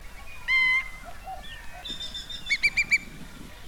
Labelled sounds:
Willet (Tringa semipalmata)
- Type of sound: call
- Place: Puerto Arista, Chiapas 0 -, Mexico
- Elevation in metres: 20
- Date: 2001-03-16 16:30